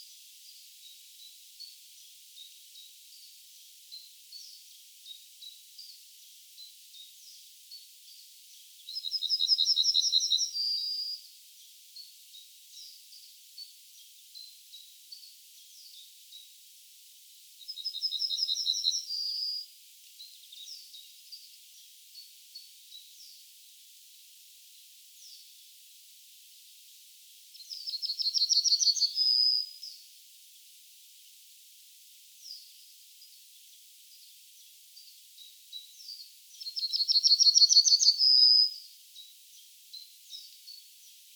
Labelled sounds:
Yellowhammer (Emberiza citrinella)
- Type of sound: song